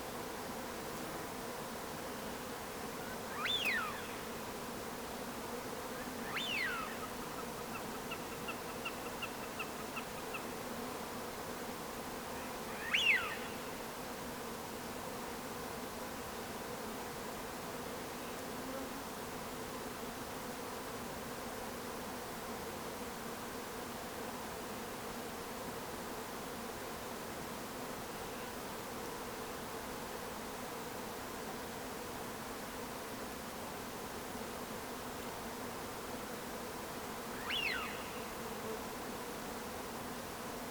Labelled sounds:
Eurasian Wigeon (Mareca penelope)
- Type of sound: song